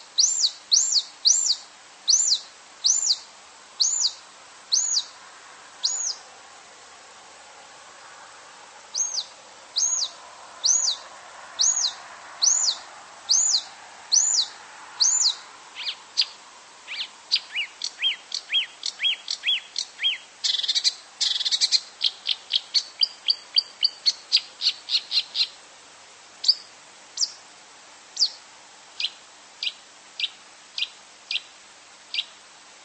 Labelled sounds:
Marsh Warbler (Acrocephalus palustris)
- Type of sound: song